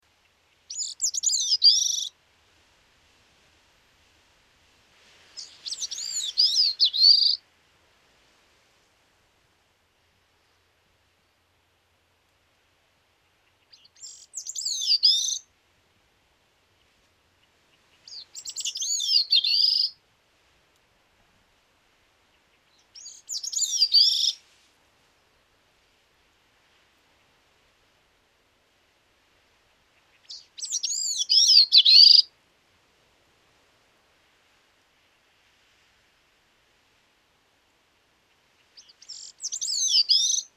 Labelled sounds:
Bicknell's Thrush (Catharus bicknelli)
- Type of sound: song
- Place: Cannon Mountain, Grafton Co., New Hampshire, United States
- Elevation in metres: 1200
- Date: 2010-06-08 04:15